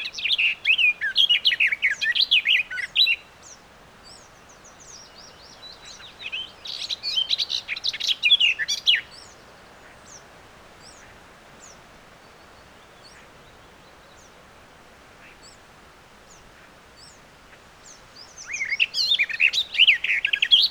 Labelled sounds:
Garden Warbler (Sylvia borin)